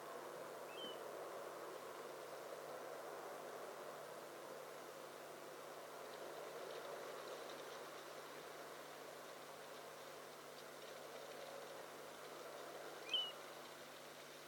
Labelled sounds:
European Golden Plover (Pluvialis apricaria)
- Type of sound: nocturnal flight call
- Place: Great Britain (near Kintore), Aberdeenshire, Scotland, United Kingdom
- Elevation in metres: 60
- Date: 2021-10-11 04:56